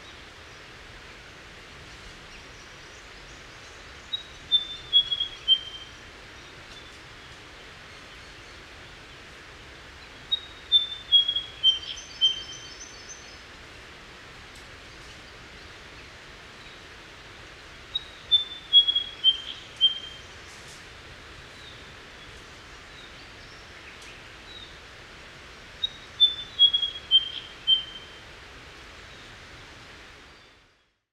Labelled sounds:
Northern Fantail (Rhipidura rufiventris)
- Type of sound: song